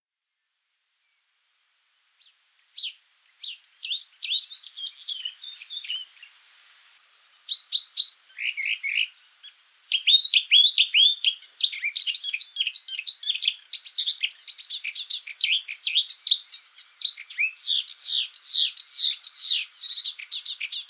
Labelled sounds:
Marsh Warbler (Acrocephalus palustris)
- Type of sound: song
- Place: Schokland, Noordoostpolder, Flevoland, Netherlands
- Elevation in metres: 0
- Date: 2019-05-30 10:09